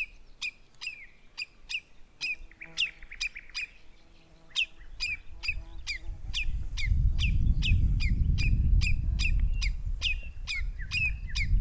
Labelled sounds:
Common Redshank (Tringa totanus)
- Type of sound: alarm call